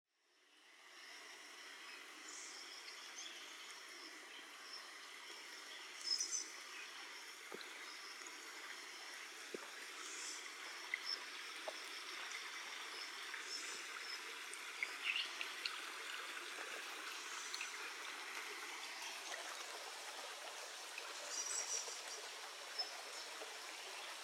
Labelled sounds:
Japanese Tit (Parus minor)
- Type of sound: call
- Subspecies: commixtus
- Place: Tianzhu Mountain Forest Park, Xiamen, Fujian, China
- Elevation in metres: 60
- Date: 2020-07-31 12:30